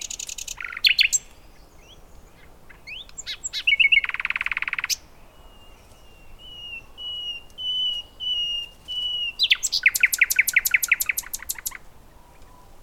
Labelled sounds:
Common Nightingale (Luscinia megarhynchos)
- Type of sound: song